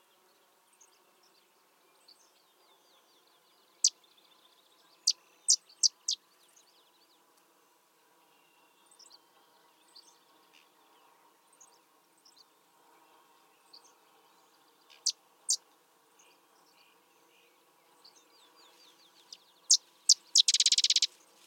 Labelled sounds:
Sedge Wren (Cistothorus stellaris)